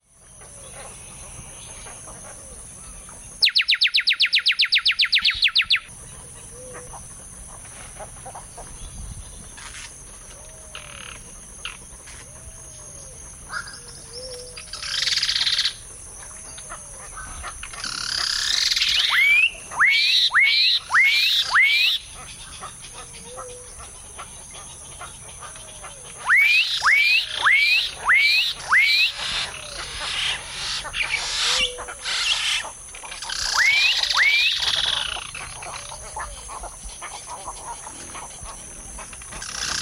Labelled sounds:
Black-capped Donacobius (Donacobius atricapilla)
- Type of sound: song
- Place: Modulos de Apure, Venezuela
- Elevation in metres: 90
- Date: 2008-04-30 00:00